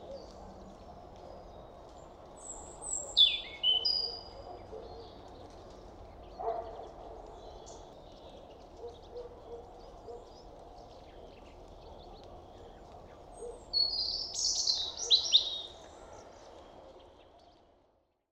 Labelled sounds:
European Robin (Erithacus rubecula)
- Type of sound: song